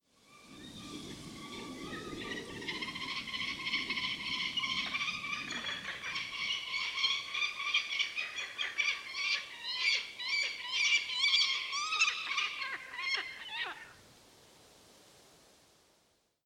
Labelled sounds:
Peregrine Falcon (Falco peregrinus)
- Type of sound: call
- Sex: female, male
- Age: adult
- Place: Lycksele Municipality, Västerbottens län, Sweden
- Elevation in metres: 220
- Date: 2020-06-19 08:00
- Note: Recorded during passive bioaucustic monitoring of breeding pair